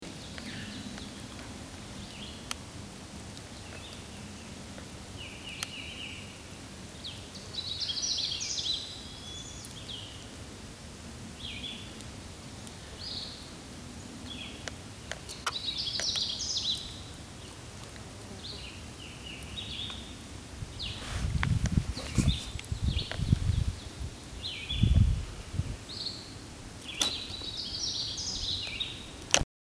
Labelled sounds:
Canada Warbler (Cardellina canadensis)
- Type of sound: song
- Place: Carlisle, Middlesex County, Massachusetts, United States
- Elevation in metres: 60
- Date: 2014-05-25 11:30